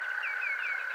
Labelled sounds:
Common Greenshank (Tringa nebularia)
- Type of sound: call
- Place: Cudrefin, Broye-Vully, Vaud, Switzerland
- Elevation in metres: 420
- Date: 2016-05-07 21:30